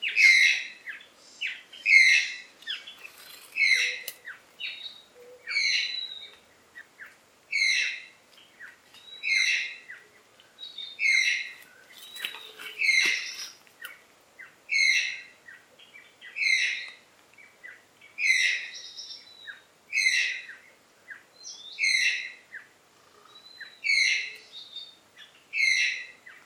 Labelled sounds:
Channel-billed Toucan (Ramphastos vitellinus)
- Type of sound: call